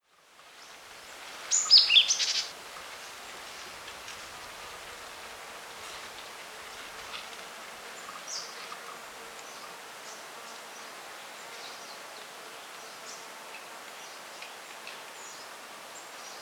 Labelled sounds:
Japanese Tit (Parus minor)
- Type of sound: song
- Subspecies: nubicolus
- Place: Doi Lang West Slope, Doi Pha Hom Pok National Park, Fang, Chiang Mai, Thailand
- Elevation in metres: 1700
- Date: 2020-12-19 11:18